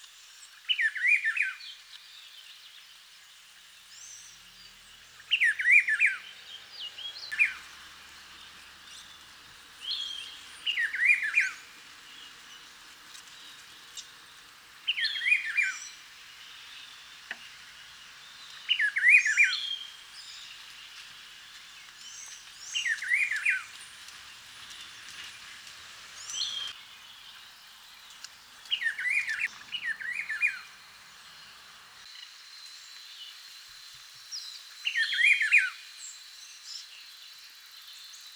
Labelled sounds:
Rufous-browed Peppershrike (Cyclarhis gujanensis)
- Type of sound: song
- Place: La Nueva Esperanza, San Juan Bautista Valle Nacional, Oaxaca, Mexico
- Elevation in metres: 550
- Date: 2024-04-13 16:08